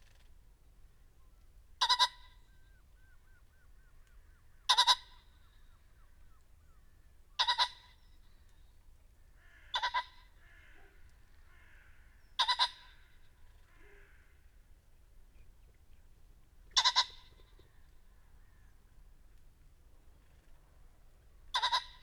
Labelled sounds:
Common Pheasant (Phasianus colchicus)
- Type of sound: call